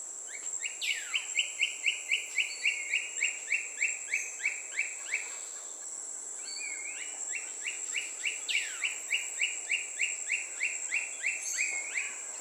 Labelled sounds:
Cocoa Woodcreeper (Xiphorhynchus susurrans)
- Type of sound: song
- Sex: male
- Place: Caño Negro, Los Chiles, Alajuela Province, Costa Rica
- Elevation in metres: 50
- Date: 2024-02-07 16:00